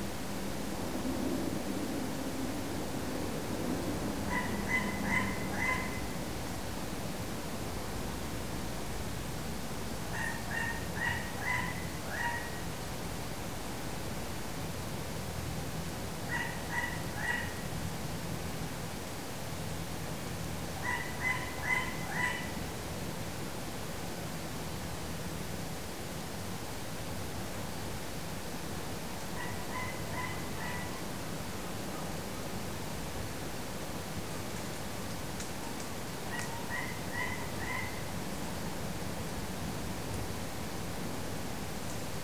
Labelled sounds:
Long-eared Owl (Asio otus)
- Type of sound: call